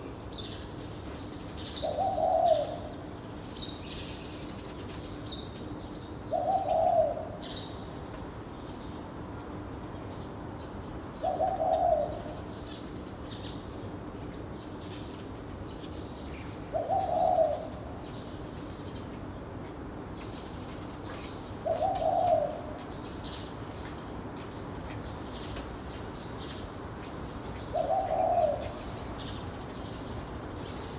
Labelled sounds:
Spotted Dove (Spilopelia chinensis)
- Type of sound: song